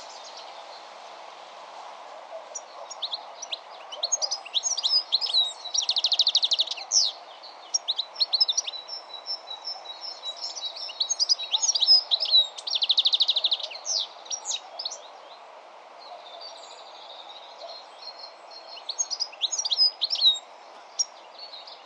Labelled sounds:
European Goldfinch (Carduelis carduelis)
- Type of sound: song